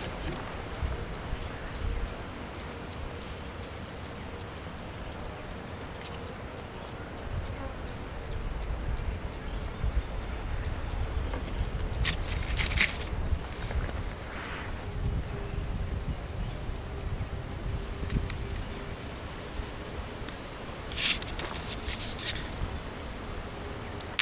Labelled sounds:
Cinnamon Hummingbird (Amazilia rutila)
- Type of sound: call